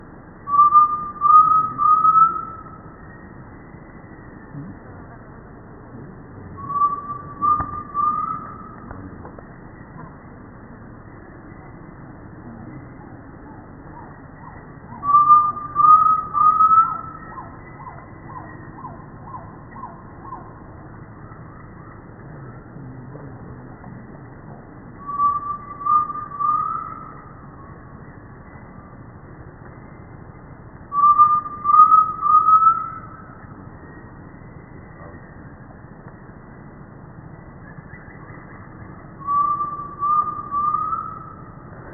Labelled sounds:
Undulated Tinamou (Crypturellus undulatus)
- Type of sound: song
- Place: Tambopata, Madre de Dios, Peru
- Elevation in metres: 200
- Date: 2018-10-10 17:30